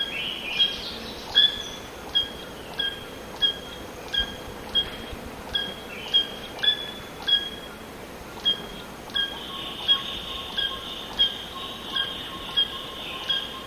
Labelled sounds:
Chestnut Wattle-eye (Platysteira castanea)